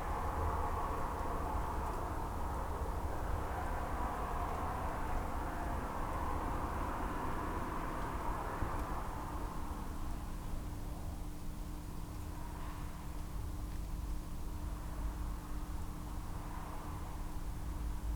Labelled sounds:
Tawny Owl (Strix aluco)
- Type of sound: call